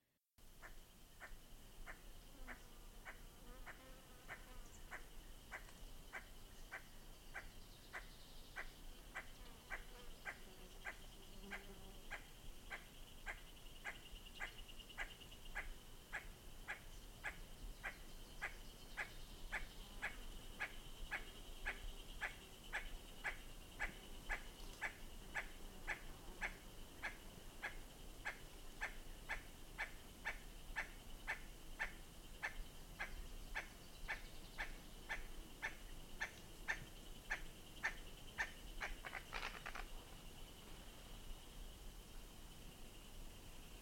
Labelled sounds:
White-throated Toucanet (Aulacorhynchus albivitta)
- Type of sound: song
- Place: SFF Iguaque, Chiquiza, Boyacá, Colombia
- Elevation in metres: 2700
- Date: 1998-02-25